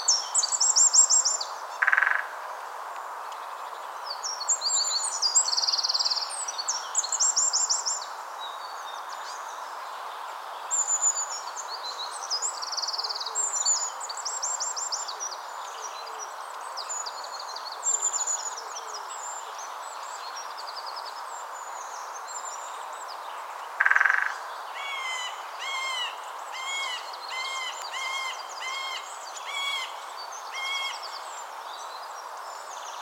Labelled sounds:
Middle Spotted Woodpecker (Dendrocoptes medius)
- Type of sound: song